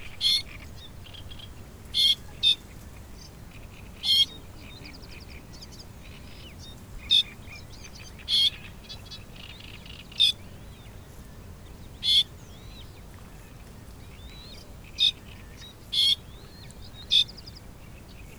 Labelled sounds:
Great Reed Warbler (Acrocephalus arundinaceus)
- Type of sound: begging call
- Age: juvenile
- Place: Lövete szigete (near Vác), Vác District, Pest County, Hungary
- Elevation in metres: 110
- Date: 2014-06-09 07:15
- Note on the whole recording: Not modified. At least two recently fledged juveniles were begging for food in the reedbelt of a gravel pit. The juveniles are the same as on XC861763